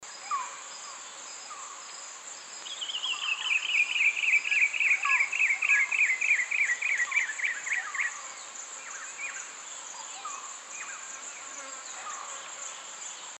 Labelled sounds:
Brown-crowned Tchagra (Tchagra australis)
- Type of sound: song
- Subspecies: minor
- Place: Arabuko-Sokoke Forest, Kenya
- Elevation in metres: 60
- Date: 2018-12-05 07:34